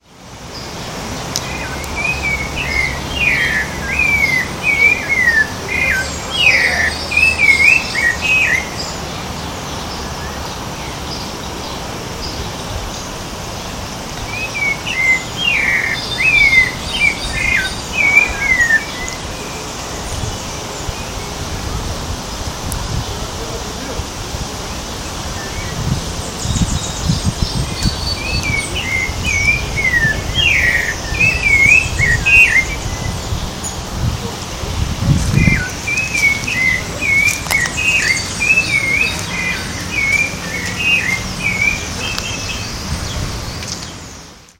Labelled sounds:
Rufous-bellied Thrush (Turdus rufiventris)
- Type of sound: song
- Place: Moinhos de Vento Park, Porto Alegre, Rio Grande do Sul state, Brazil
- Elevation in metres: 30
- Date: 2013-11-03 09:00